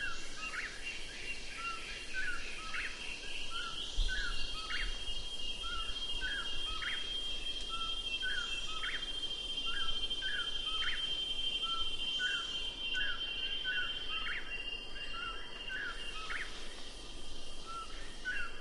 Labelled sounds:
Large-headed Flatbill (Ramphotrigon megacephalum)
- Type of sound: song